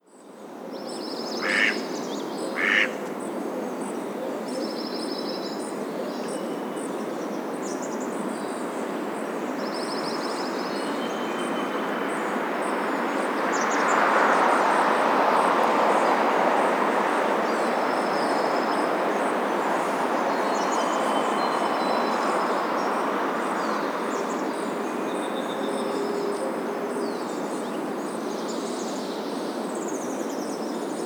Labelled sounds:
Mallard (Anas platyrhynchos)
- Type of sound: call
- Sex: male
- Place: Baywood-Los Osos, San Luis Obispo County, California, United States
- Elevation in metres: 0
- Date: 2017-06-02 18:56
- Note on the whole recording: Seen in small pond in eucalyptus grove. In non-breeding plummage